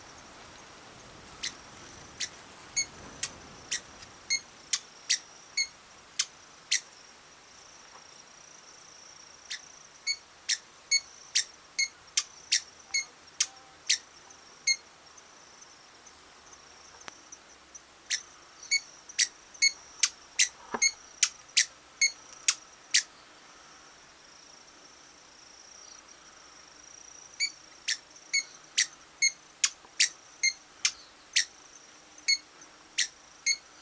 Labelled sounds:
Hooded Visorbearer (Augastes lumachella)
- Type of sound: song